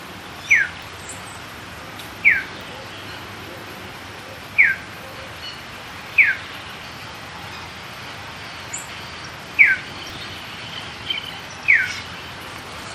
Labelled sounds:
Buff-breasted Wren (Cantorchilus leucotis)
- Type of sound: call
- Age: adult
- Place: Setor Samambaia, mata seca, perto da UFG-Agronomia, Goiânia-Goiás, Brazil
- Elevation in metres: 750
- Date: 2021-03-04 8:44